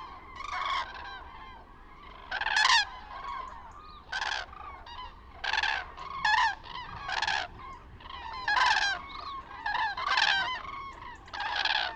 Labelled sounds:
Common Crane (Grus grus)